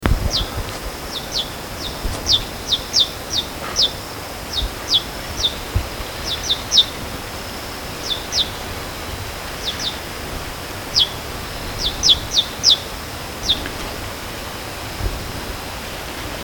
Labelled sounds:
Apo Myna (Goodfellowia miranda)
- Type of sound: call
- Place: Mount Kitanglad, Bukidnon Province, Mindanao, Philippines
- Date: 1997-06-08